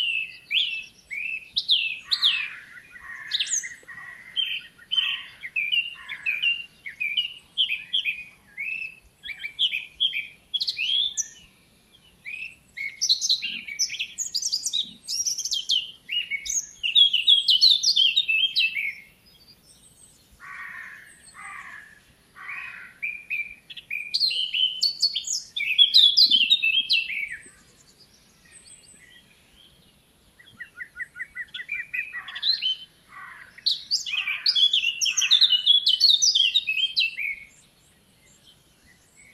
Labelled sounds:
Eurasian Blackcap (Sylvia atricapilla)
- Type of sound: song